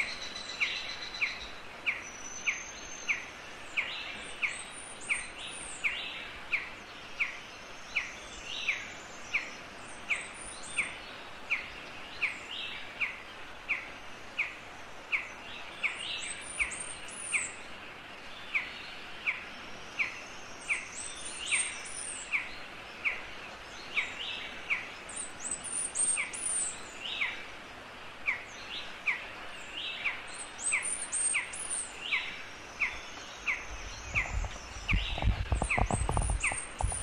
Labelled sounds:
Rufous-vented Tapaculo (Scytalopus femoralis)
- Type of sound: song